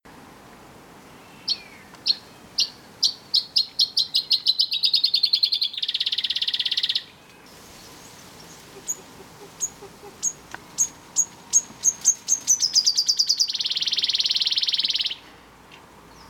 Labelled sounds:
Knysna Warbler (Bradypterus sylvaticus)
- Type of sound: alarm call, song
- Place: Port Alfred, Western District, Eastern Cape, South Africa
- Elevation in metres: 20
- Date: 2015-07-12 15:00
- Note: Two individuals calling from dense cover. First bird is giving loud song and second a soft alarm call